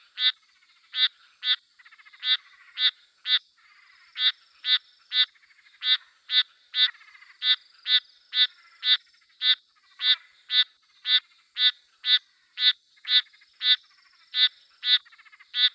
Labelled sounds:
Peter's Frog (Litoria inermis)
- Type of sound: advertisement call
- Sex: male
- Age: adult
- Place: Southedge, Mareeba Shire, Queensland, Australia
- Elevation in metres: 400
- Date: 2014-12-17 22:12